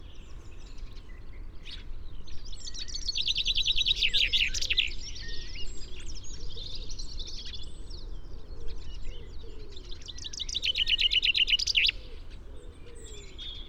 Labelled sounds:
Common Chaffinch (Fringilla coelebs)
- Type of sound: song
- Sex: male
- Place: Ryedale District (near Helperthorpe), North Yorkshire, England, United Kingdom
- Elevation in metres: 80
- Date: 2014-04-08 07:38
- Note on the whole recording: Chaffinch song soundscape ... not filtered ... parabolic